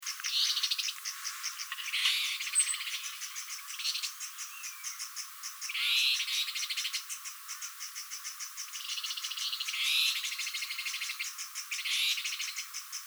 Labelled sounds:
Rufous Sibia (Heterophasia capistrata)
- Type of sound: alarm call
- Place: Zhangmuzhen, Rikaze Shi, Xizang Zizhiqu, China
- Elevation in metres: 2500
- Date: 2013-02-01 12:00